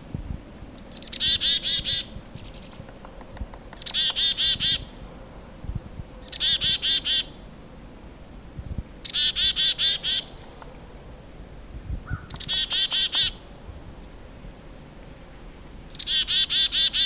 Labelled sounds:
Black-capped Chickadee (Poecile atricapillus)
- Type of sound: call